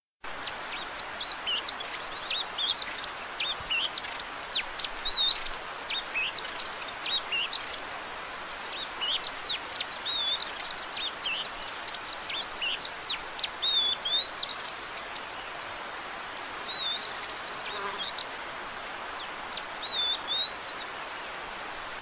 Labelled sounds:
Rufous-tailed Babbler (Moupinia poecilotis)
- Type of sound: song
- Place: Labahe Nature Reserve, Ya'an, Sichuan, China
- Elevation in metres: 2300
- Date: 2012-07-26 09:00